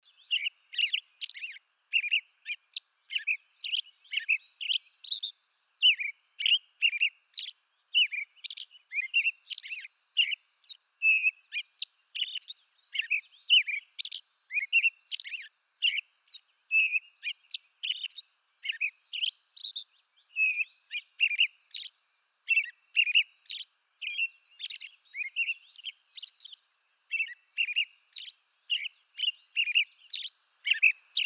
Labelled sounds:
American Robin (Turdus migratorius)
- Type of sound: song
- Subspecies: propinquus
- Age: adult
- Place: Provo River Valley, Wasatch County, Utah, United States
- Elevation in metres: 2400
- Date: 2018-06-17 04:40
- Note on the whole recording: Shady Dell CG; singing from the top of an 8 m conifer in an open area, taking off at the end; somewhat different song from typical?